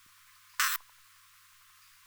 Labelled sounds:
More-modest Plump Bush-cricket (Isophya modestior)
- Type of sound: calling song
- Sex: male
- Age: adult
- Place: Niederösterreich, Eichkogl near Mödling, Austria
- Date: 1999-07-05 23:00
- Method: studio recording
- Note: Filename: ismo9910.wav; tape no.: S1/1999B; z.T. Duett mit anderem Tier